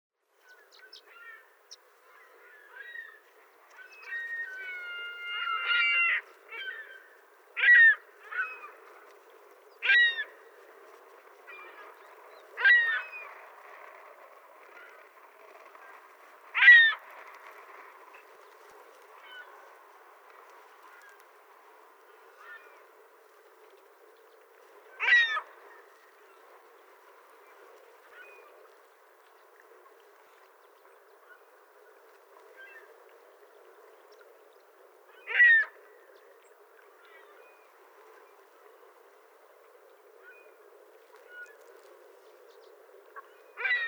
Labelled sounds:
California Gull (Larus californicus)
- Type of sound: call
- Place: Mono Lake, south end, California, United States
- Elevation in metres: 2000
- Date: 2013-05-15 12:13
- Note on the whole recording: Mono Lake is a major breeding area for California Gulls. They are spread out on the lake